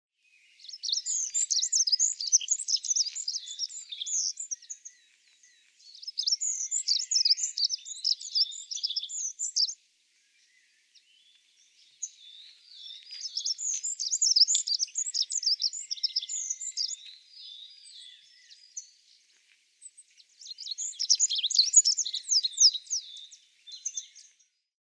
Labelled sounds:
Olive-backed Pipit (Anthus hodgsoni)
- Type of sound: song
- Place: Upper Mandala road, Arrunachal Pradesh, India
- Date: 2018-04-05 08:00